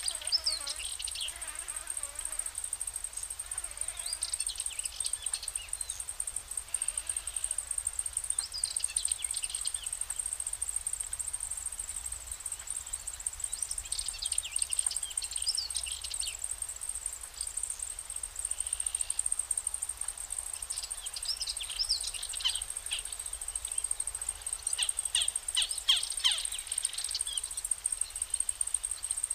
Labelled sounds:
Sardinian Warbler (Curruca melanocephala)
- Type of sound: song